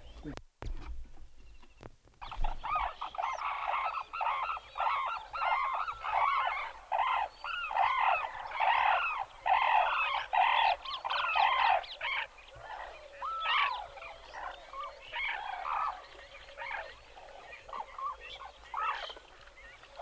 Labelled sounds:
Sarus Crane (Antigone antigone)
- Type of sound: call